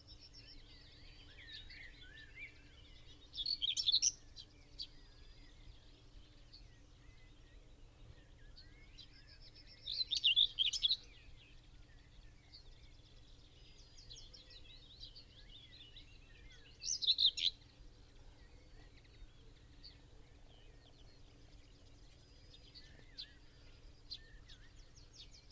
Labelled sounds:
Common Whitethroat (Curruca communis)
- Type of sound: song